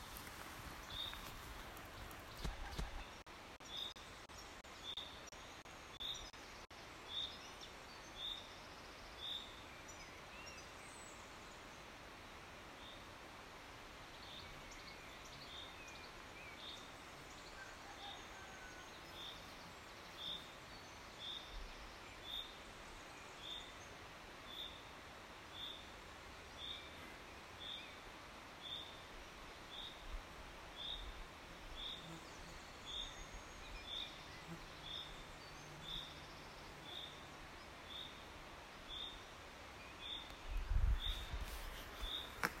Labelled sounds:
Common Chaffinch (Fringilla coelebs)
- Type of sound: song
- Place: Mas Méjean, Valleraugue, France
- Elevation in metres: 500
- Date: 2019-06-20 09:00
- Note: Woodland close to river, 500m above sea level in mountain valley. Birdsong present most of the day, since April